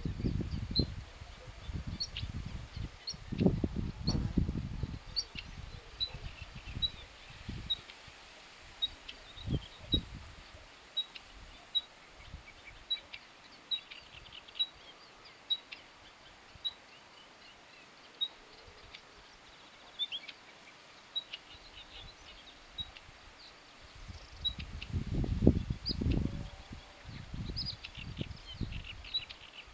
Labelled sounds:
Bluethroat (Luscinia svecica)